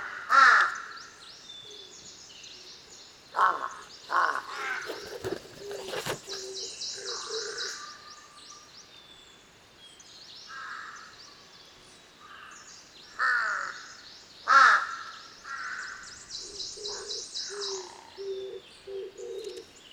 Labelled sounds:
Large-billed Crow (Corvus macrorhynchos)
- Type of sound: call